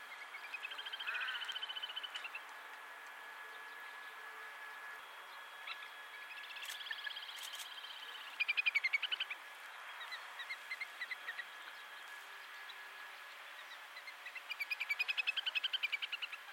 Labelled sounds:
Little Grebe (Tachybaptus ruficollis)
- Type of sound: song
- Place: Limni Agias, Chania, Crete, Greece
- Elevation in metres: 40
- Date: 2014-10-03 09:00